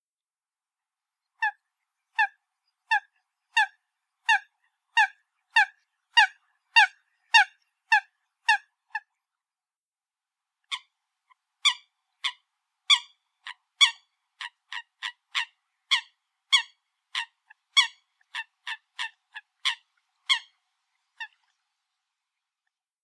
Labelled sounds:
Eurasian Coot (Fulica atra)
- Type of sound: call
- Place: Vogelschutzgebiet Heisinger Bogen, Essen, Nordrhein-Westfalen, Germany
- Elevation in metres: 50
- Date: 2016-09-25 19:24